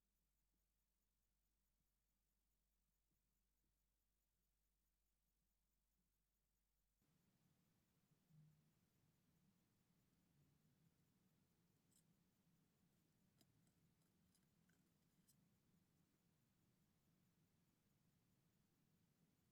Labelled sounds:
Pholidoptera littoralis
- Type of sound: calling song